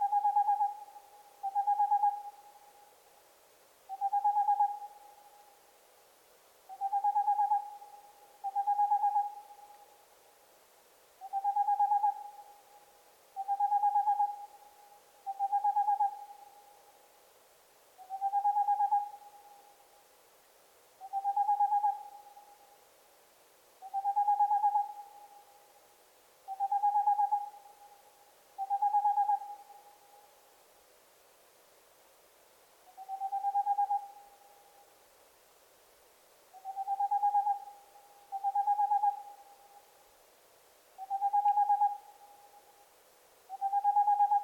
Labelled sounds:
Boreal Owl (Aegolius funereus)
- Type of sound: song